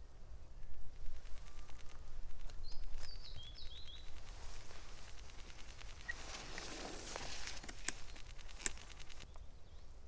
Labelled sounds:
Brown Bush Warbler (Locustella luteoventris)